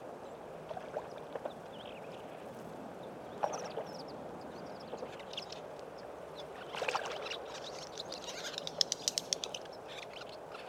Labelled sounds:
Brown-throated Martin (Riparia paludicola)
- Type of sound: flight call